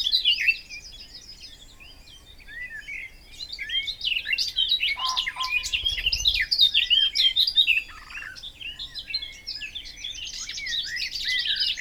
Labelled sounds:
Garden Warbler (Sylvia borin)
- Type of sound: song